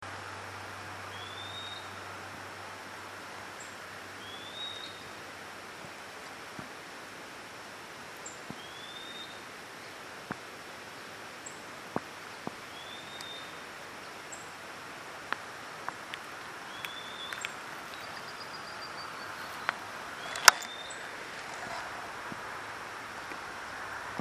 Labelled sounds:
Southern Beardless Tyrannulet (Camptostoma obsoletum)
- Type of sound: call
- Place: Palma Sola, Santa Catarina, Brazil
- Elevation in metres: 850
- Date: 2013-09-12 12:00